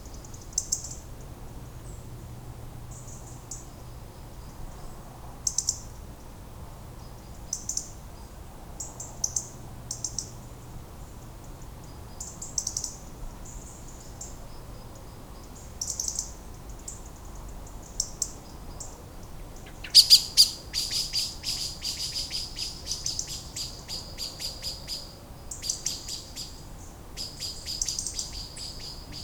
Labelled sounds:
Common Blackbird (Turdus merula)
- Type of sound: alarm call
- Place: Vila Nova de Cacela (near Tavira), Vila Real de Santo António, Faro, Portugal
- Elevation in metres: 0
- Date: 2018-11-30 17:11